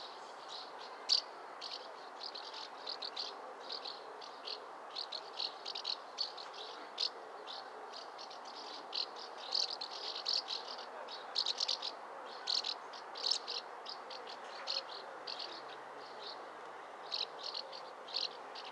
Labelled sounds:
Common House Martin (Delichon urbicum)
- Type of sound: flight call